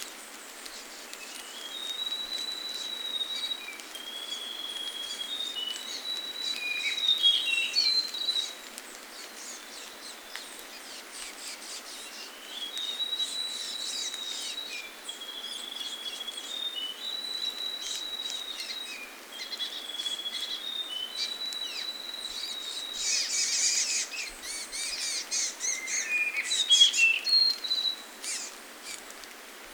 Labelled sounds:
Grey Gerygone (Gerygone igata)
- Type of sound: song
- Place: Mount Aspiring National Park, Westland District, West Coast, New Zealand
- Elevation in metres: 600
- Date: 2014-01-05 09:00